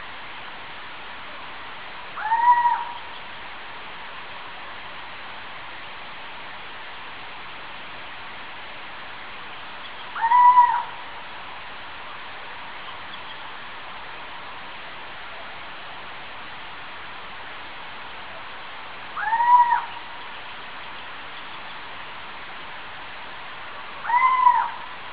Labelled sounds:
Little Owl (Athene noctua)
- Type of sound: song